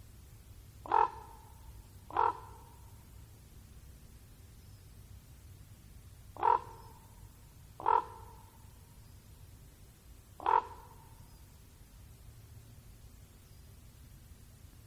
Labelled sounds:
Northern Raven (Corvus corax)
- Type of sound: call